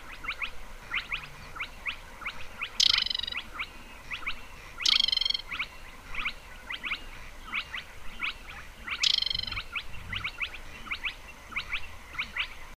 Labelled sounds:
Aquatic Warbler (Acrocephalus paludicola)
- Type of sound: night song